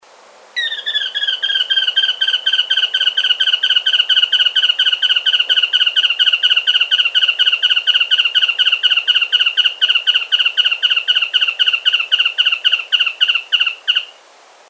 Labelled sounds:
Chusquea Tapaculo (Scytalopus parkeri)
- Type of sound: song
- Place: Reserva Tapichalaca, Valladolid, Zamora-Chinchipe, Ecuador
- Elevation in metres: 2450
- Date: 2001-09-23 15:00